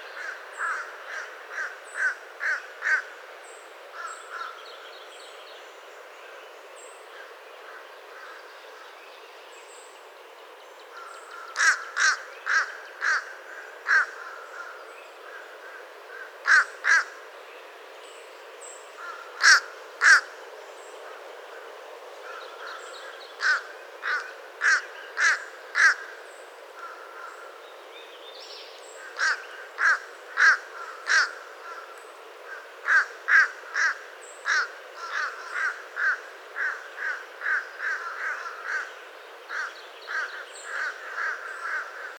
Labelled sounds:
Fish Crow (Corvus ossifragus)
- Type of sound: call